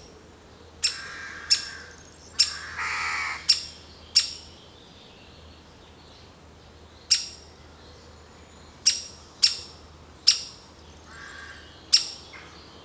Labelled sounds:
Great Spotted Woodpecker (Dendrocopos major)